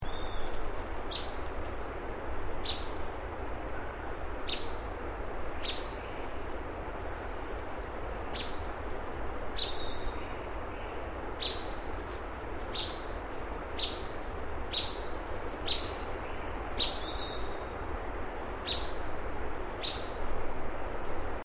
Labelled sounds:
Olivaceous Woodcreeper (Sittasomus griseicapillus)
- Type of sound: call
- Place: Reserva Ecológica de Guapi Açu (REGUA), RJ, Brazil
- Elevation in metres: 300
- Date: 2011-11-25 14:58
- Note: Sharp calls. Recorded from the Green Trailthat heads into the higher hills of the reserve, in a bamboo section by the roadside